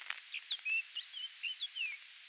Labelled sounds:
Eurasian Blackcap (Sylvia atricapilla)
- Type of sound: song
- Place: Augan, Morbihan, Bretagne, France
- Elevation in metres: 90
- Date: 2020-04-05 03:00